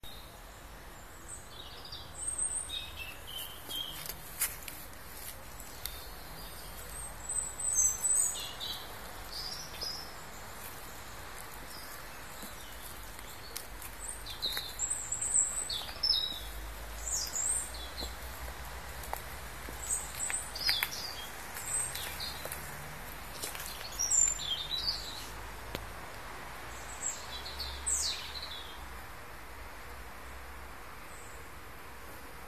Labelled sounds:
European Robin (Erithacus rubecula)
- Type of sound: song
- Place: Landerneau, Finistère, Bretagne, France
- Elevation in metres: 10
- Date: 2016-09-09 11:00
- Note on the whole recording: Recorded in a little city park, where robins use to sing from dawn to dusk